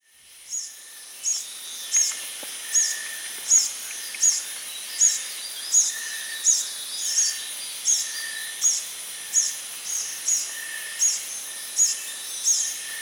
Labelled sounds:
Plain Sunbird (Anthreptes simplex)
- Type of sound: begging call
- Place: Kubah National Park, Frog Pond area, Sarawak, Malaysia
- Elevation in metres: 300
- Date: 2018-06-23 15:33
- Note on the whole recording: Begging individual fed by two adults, stayed put all afternoon. Next door (~10 on either side) were Verditer Flycatcher and Black-and-Yellow Broadbills also feeding juveniles about ready to disperse. Same individual as XC424695